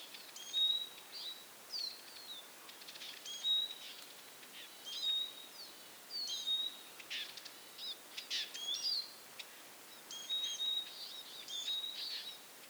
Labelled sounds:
Eurasian Siskin (Spinus spinus)